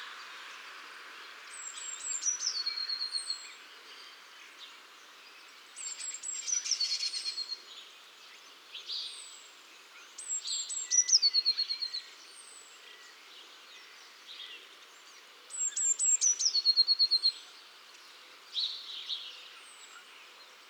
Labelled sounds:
Eurasian Blue Tit (Cyanistes caeruleus)
- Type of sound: song